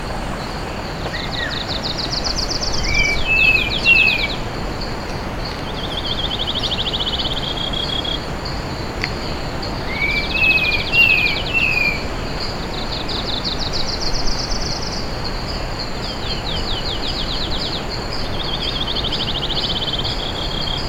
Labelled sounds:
Forest Rock Thrush (Monticola sharpei)
- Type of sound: song
- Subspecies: sharpei
- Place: Ranomafana roadside, Ranomafana NP, Fianarantsoa Prov., Madagascar
- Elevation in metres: 1000
- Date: 2013-11-24 07:00
- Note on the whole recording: Seen along roadside